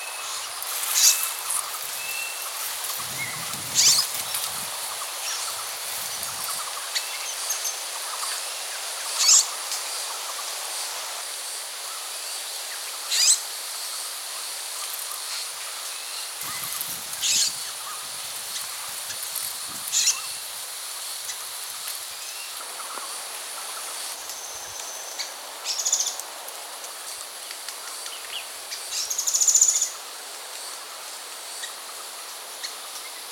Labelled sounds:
Yellow-billed Nuthatch (Sitta solangiae)
- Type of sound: call, song, soft tapping
- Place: Phường 4 (near Thành phố Đà Lạt), Thành phố Đà Lạt, Lâm Đồng, Vietnam
- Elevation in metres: 1400
- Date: 2018-03-28 14:45